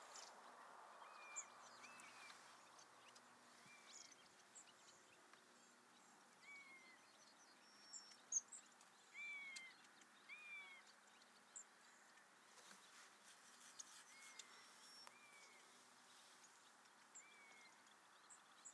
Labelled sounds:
Common Buzzard (Buteo buteo)
- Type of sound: call
- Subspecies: buteo
- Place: Hambleton Moss Side, Fylde, Lancashire, England, United Kingdom
- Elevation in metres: 10
- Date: 2015-07-24 12:00